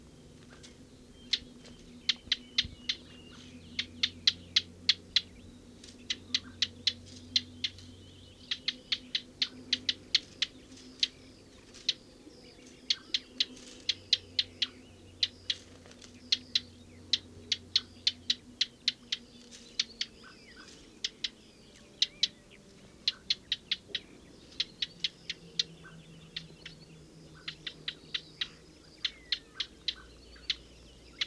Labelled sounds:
Western Subalpine Warbler (Curruca iberiae)
- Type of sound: alarm call, call
- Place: Riez, Alpes-de-Haute-Provence, Provence-Alpes-Côte d'Azur, France
- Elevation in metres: 650
- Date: 2021-04-10 12:56